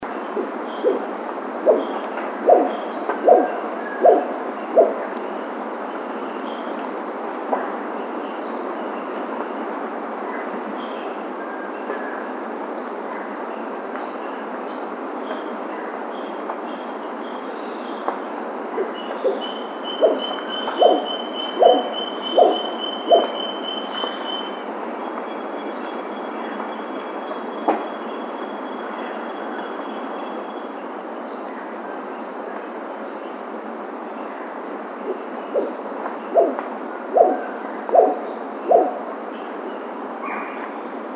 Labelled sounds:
Mottled Owl (Strix virgata)
- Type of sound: song
- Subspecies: virgata
- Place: Tandayapa Valley, Pichincha, Ecuador
- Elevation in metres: 1960
- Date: 2001-02-12 05:30